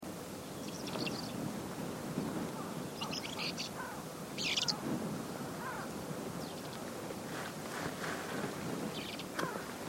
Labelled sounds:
Pin-tailed Sandgrouse (Pterocles alchata)
- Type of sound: flight call
- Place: Belchite, Spain
- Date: 2012-01-02